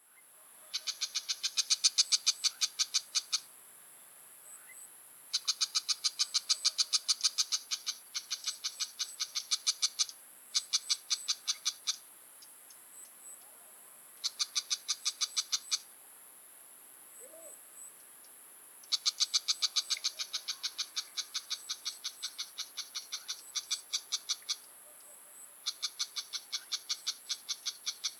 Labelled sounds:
Brown Shrike (Lanius cristatus)
- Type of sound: call
- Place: That Luang (south), Vientiane Prefecture, Laos
- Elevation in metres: 170
- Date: 2021-10-03 08:00